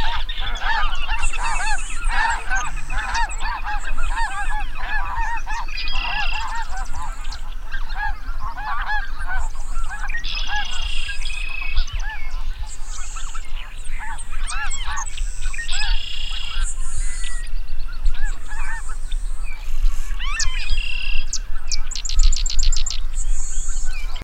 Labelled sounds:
Snow Goose (Anser caerulescens)
- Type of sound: calls in flight